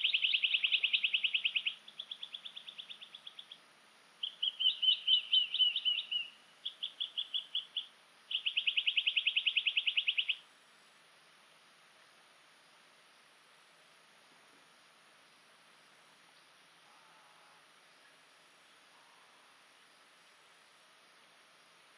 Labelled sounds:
Western Rock Nuthatch (Sitta neumayer)